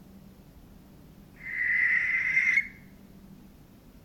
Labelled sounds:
Western Barn Owl (Tyto alba)
- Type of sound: flight call, nocturnal flight call
- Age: adult
- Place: Region Hannover (near Uetze), Niedersachsen, Germany
- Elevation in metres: 60
- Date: 2020-11-27 01:45
- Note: NocMig recording at home